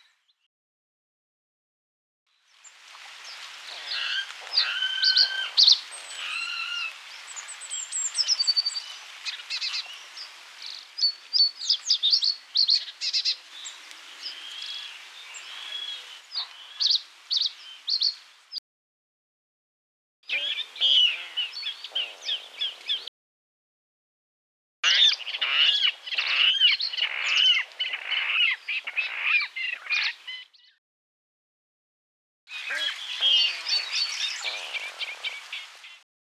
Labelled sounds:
Water Rail (Rallus aquaticus)
- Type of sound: call